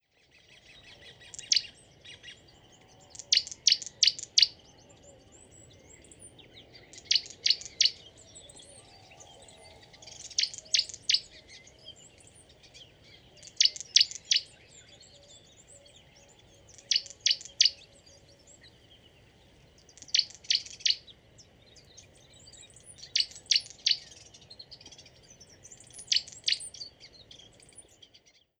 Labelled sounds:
Green-backed Camaroptera (Camaroptera brachyura)
- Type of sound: song
- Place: Uthswayelo Lodge/Amangwane Camp, Kosi Bay, South Africa
- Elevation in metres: 60
- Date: 2017-03-12 06:33
- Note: Kosi Bay near Utshwayelo Lodge